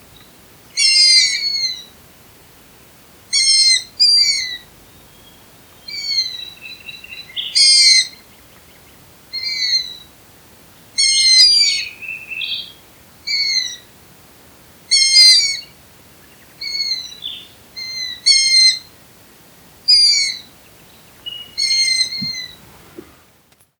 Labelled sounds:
Long-eared Owl (Asio otus)
- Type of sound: begging call